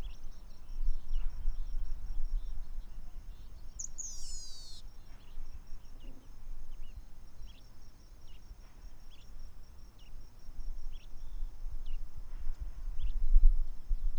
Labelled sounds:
Yellowish Pipit (Anthus lutescens)
- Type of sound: song